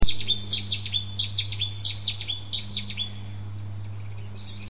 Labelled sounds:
Cetti's Warbler (Cettia cetti)
- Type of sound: song
- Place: Lummen, Limburg, Flanders, Belgium
- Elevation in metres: 20
- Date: 2014-06-01 10:30